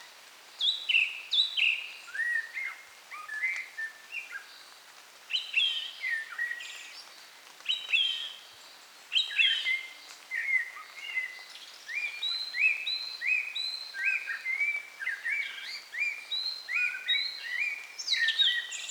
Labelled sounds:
Song Thrush (Turdus philomelos)
- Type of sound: song